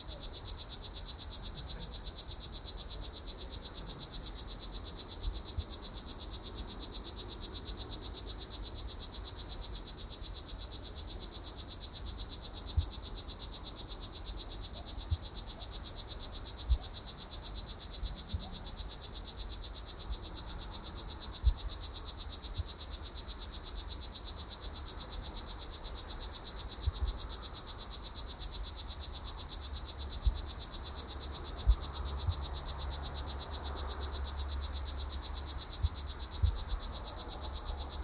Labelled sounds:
River Warbler (Locustella fluviatilis)
- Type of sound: song